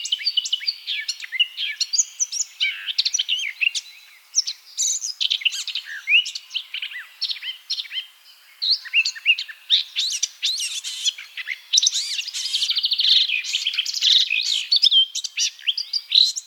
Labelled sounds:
Eurasian Blackcap (Sylvia atricapilla)